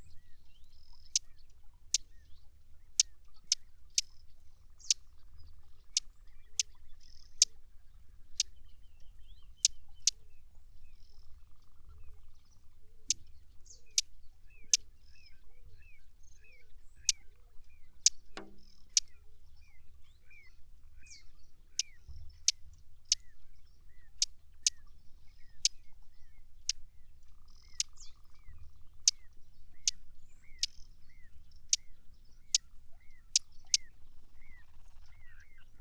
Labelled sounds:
Dusky Warbler (Phylloscopus fuscatus)
- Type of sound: call